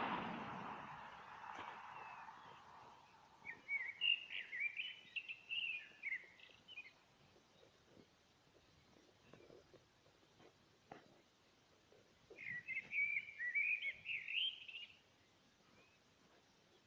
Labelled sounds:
Common Blackbird (Turdus merula)
- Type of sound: song